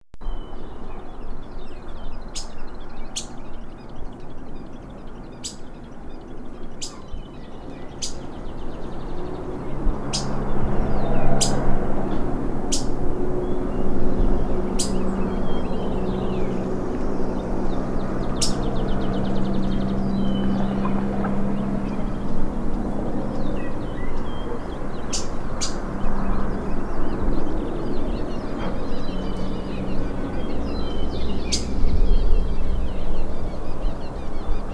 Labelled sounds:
Black-crested Warbler (Myiothlypis nigrocristata)
- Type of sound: alarm call
- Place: Reserva El Malmo, Tunja, Boyaca, Colombia
- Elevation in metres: 2900
- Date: 2019-05-26 08:11